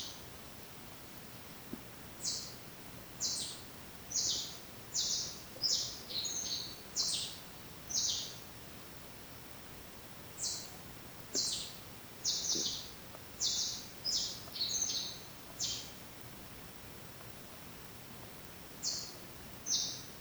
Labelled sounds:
Saffron Finch (Sicalis flaveola)
- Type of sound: dawn song